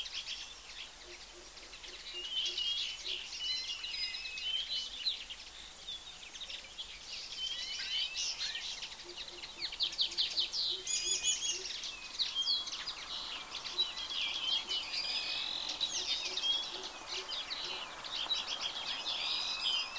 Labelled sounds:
Common Linnet (Linaria cannabina)